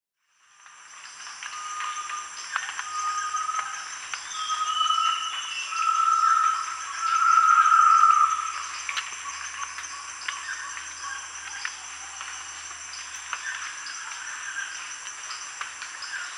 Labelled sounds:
Great Tinamou (Tinamus major)
- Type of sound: song
- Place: Esquinas lodge, Piedras Blancas NP, Puntarenas, Costa Rica
- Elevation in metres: 100
- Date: 2010-03-21 07:25
- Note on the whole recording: (Background: Slaty-tailed Trogon, Chestnut-mandibled Toucan, Blue-black Grosbeak)